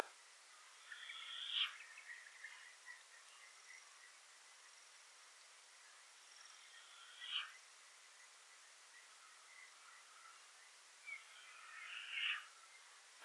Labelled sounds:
Short-eared Owl (Asio flammeus)
- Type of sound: flight call
- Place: Lawki Swamp, Biebrza NP, Gm. Trzcianne, moniecki, podlaskie, Poland
- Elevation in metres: 100
- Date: 2020-05-20 00:40